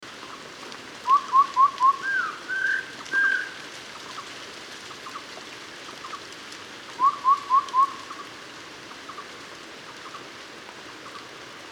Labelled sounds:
White-browed Scimitar Babbler (Pomatorhinus schisticeps)
- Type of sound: song
- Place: Da Lat area, Lam Dong Province, Vietnam
- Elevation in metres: 1500
- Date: 2013-01-06 06:49